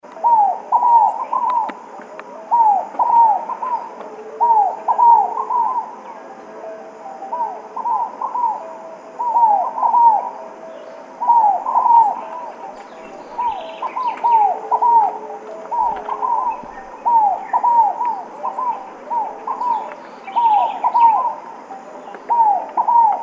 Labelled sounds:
Scaled Dove (Columbina squammata)
- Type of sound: canto
- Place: Área 8 - Consultoria Terracal, Guadalupe-PI, Piauí, Brazil
- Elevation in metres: 140
- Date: 2015-03-21 06:50
- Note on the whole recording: remarks:3 indivíduos; habitat:Cerrado/Caatinga; recorder:Sony PCM-M10; microphone:Não; volume setting:8.; weather:Nublado